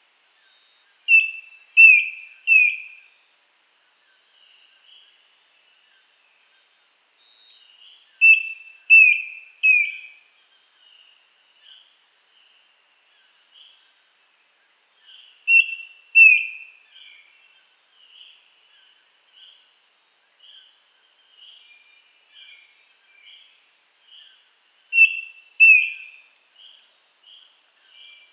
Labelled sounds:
Chestnut-backed Antbird (Poliocrania exsul)
- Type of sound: song